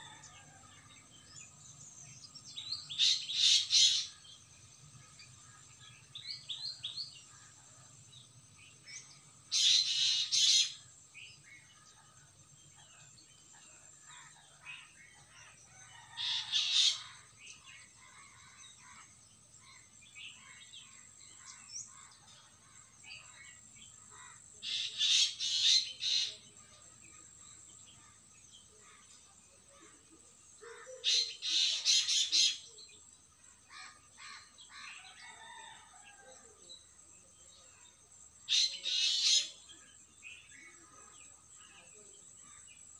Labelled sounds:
Black Drongo (Dicrurus macrocercus)
- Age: juvenile
- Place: My House, Ranvi, Ratnagiri, Maharashtra, India
- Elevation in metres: 130
- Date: 2022-09-04 03:00
- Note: 2 immature birds perched within canopy of mango tree in frontyard and making very different calls